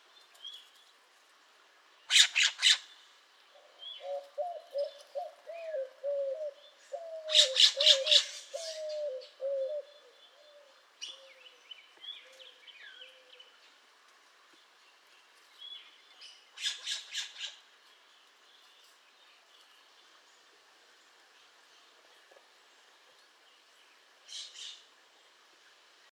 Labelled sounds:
Woodhouse's Scrub Jay (Aphelocoma woodhouseii)
- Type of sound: call